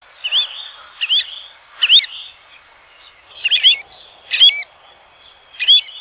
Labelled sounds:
Pacific Golden Plover (Pluvialis fulva)
- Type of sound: call
- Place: Khao Lak, Phang-nga, Thailand
- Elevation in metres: 10
- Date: 2010-01-08 07:00